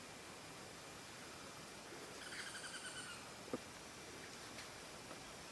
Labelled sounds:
Sepia-capped Flycatcher (Leptopogon amaurocephalus)
- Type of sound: song
- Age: adult
- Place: Parque Estadual da Serra Dourada, Mossâmedes, Goiás, Brazil
- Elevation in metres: 950
- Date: 2023-12-23 7:48
- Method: in the hand